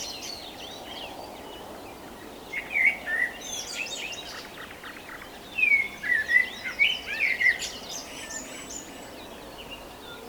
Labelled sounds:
Common Blackbird (Turdus merula)
- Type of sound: song